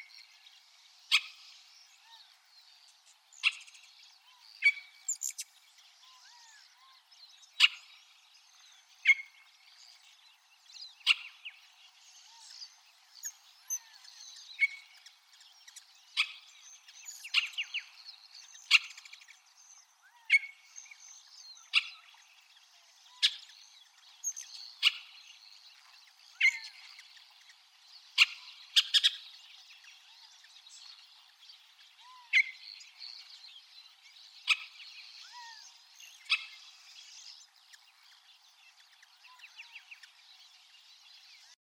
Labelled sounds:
Bullock's Oriole (Icterus bullockii)
- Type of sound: call